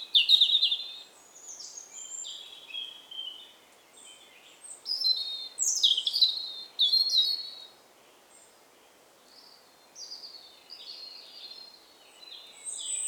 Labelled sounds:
European Robin (Erithacus rubecula)